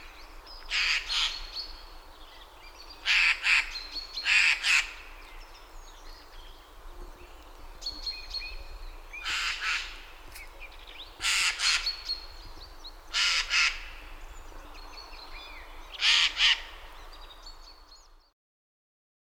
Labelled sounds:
Eurasian Jay (Garrulus glandarius)